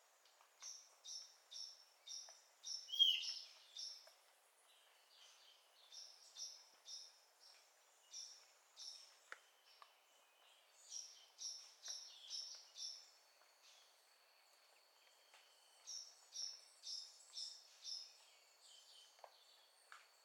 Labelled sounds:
Ochre-breasted Antpitta (Grallaricula flavirostris)
- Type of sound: song
- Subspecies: mindoensis
- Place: Mindo (near San Carlos), Cantón San Miguel de Los Bancos, Pichincha, Ecuador
- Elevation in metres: 1500
- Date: 2023-08-21 07:30